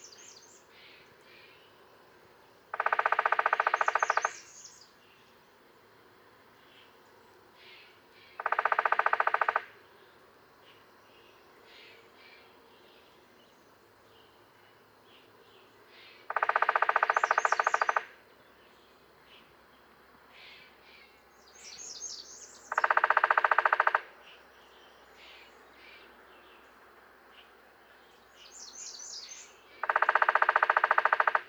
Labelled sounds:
Downy Woodpecker (Dryobates pubescens)
- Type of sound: drumming